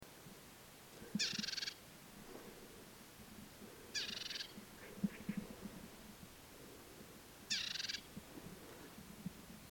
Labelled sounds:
Asian Desert Warbler (Curruca nana)
- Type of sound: call
- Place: Muntasar oasis, Oman
- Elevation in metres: 50
- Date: 2010-01-29 07:00
- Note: Bird later seen, slightly of focus. Does, as it is said, indeed resemble a certain call of Cyanistes caeruleus